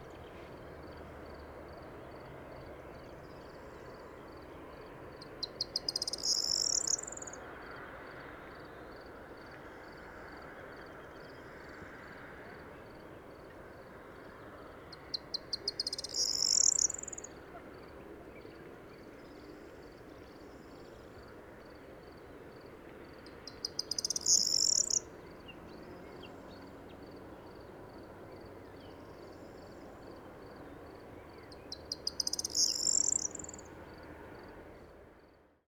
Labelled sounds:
Corn Bunting (Emberiza calandra)
- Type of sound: song